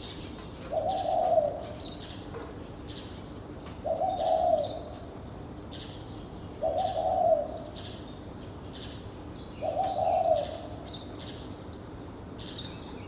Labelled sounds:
Spotted Dove (Spilopelia chinensis)
- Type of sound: song